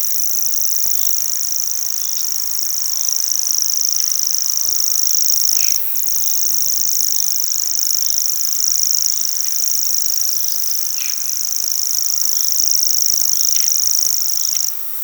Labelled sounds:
Common Grasshopper Warbler (Locustella naevia)
- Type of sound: song
- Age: adult
- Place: Obere Filze, near gravel pit Thaining, Landsberg/Lech, Upper Bavaria, Bavaria, Germany
- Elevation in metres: 700
- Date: 2023-07-08 08:32
- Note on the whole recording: sings hidden in a dry fallen high marsh meadow. Same individual as in XC829236. Probably the same individual as in XC827347 from June